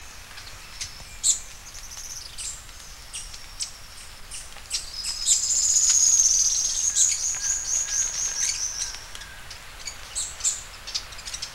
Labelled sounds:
Olive Spinetail (Cranioleuca obsoleta)
- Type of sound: song, call
- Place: Intervales National Park, Sao Paulo, Brazil
- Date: 2004-08-06 06:45
- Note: ID certainty 100%. (Archiv. tape 331 side B track 23 seq. C)